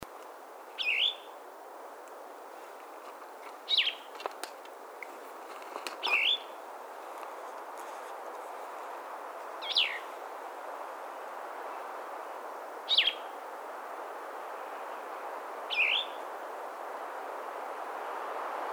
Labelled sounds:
Plumbeous Vireo (Vireo plumbeus)
- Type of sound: song
- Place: N side Mt Livermore, Davis Mts, TX, United States
- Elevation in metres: 1900
- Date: 2008-04-30 09:00